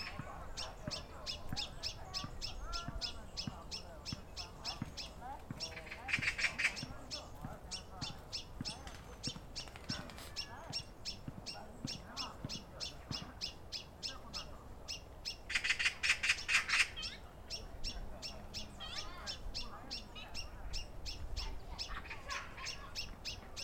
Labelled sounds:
Chinese Nuthatch (Sitta villosa)
- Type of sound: alarm call